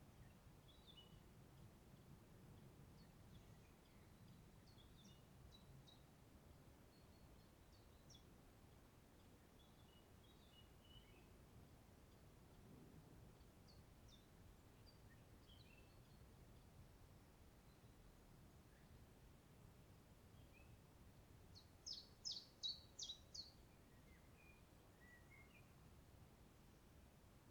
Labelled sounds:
Common Chiffchaff (Phylloscopus collybita)